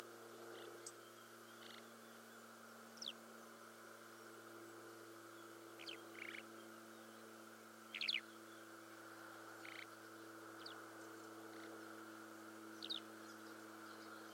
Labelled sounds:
Eurasian Skylark (Alauda arvensis)
- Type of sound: flight call
- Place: Hyères, Var, Provence-Alpes-Côte d'Azur, France
- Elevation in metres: 0
- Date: 2017-11-03 09:30